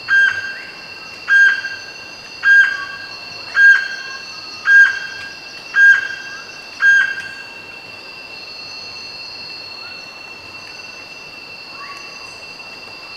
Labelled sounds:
Shovel-billed Kookaburra (Clytoceyx rex)
- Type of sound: song